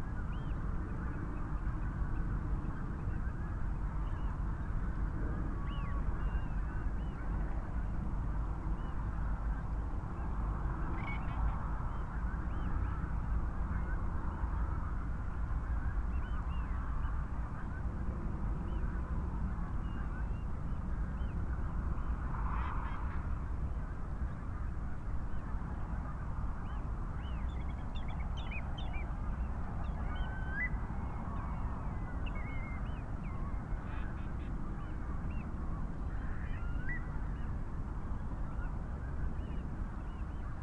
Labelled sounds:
Pink-footed Goose (Anser brachyrhynchus)